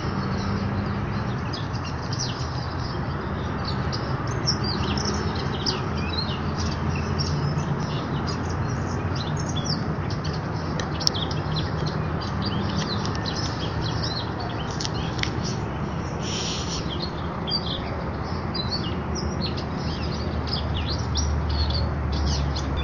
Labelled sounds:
Eurasian Blackcap (Sylvia atricapilla)
- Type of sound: song